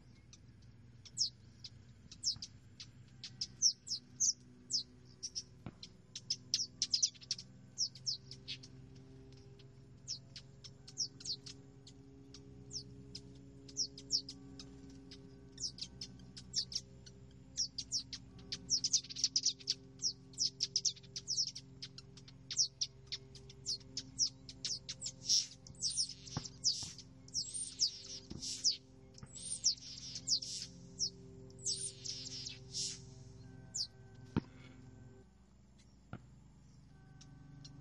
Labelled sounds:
Black-headed Weaver (Ploceus melanocephalus)